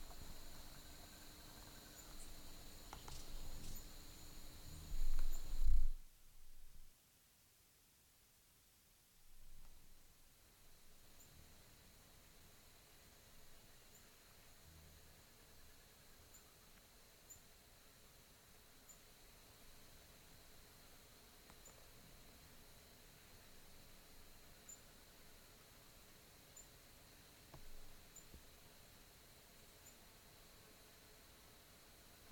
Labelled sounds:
Chiribiquete Emerald (Chlorostilbon olivaresi)